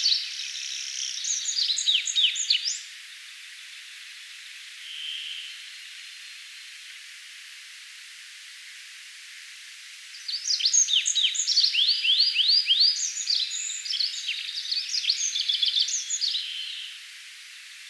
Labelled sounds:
Olive-backed Pipit (Anthus hodgsoni)
- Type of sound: song